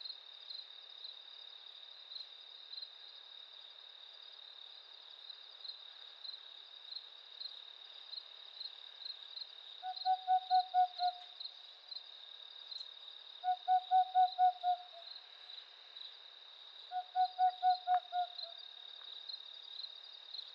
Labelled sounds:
Whiskered Screech Owl (Megascops trichopsis)
- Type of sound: song